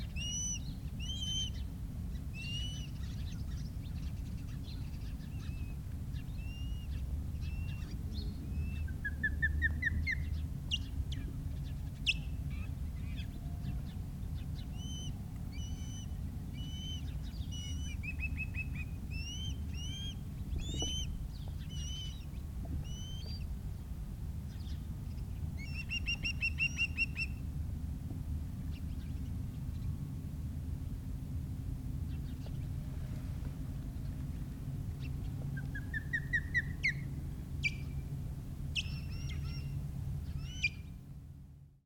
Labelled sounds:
Western Osprey (Pandion haliaetus)